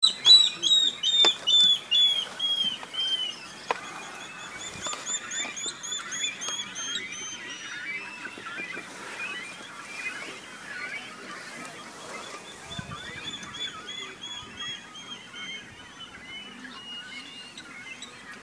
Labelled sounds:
Water Thick-knee (Burhinus vermiculatus)
- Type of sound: song
- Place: Mjejane Private Game Reserve, Hectorspruit, Mpumalanga, South Africa
- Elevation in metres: 220
- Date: 2016-06-18 07:30
- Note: Songs from a couple of birds disturbed by the approach of the game viewing vehicle in the early morning